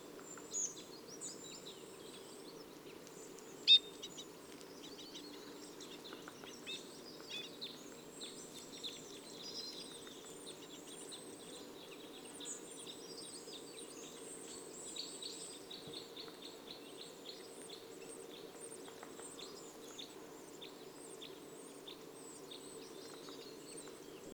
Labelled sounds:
Two-barred Crossbill (Loxia leucoptera)
- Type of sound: call